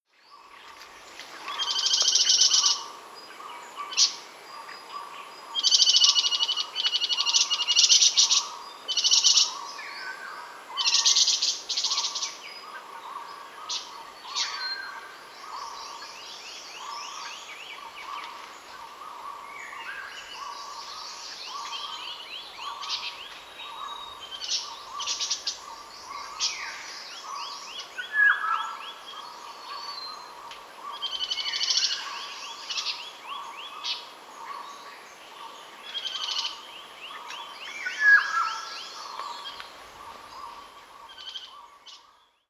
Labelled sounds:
Yunnan Fulvetta (Alcippe fratercula)
- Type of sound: call
- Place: Jeep track 2km NE of Sun Ju, Doi Lang, Thailand
- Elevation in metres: 2100
- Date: 2019-02-22 08:14